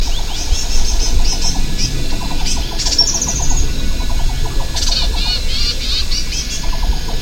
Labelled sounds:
White-bellied Erpornis (Erpornis zantholeuca)
- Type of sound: call
- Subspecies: griseiloris
- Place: Guangdong province, Nan Kun Shan, China
- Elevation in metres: 550
- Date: 2011-07-02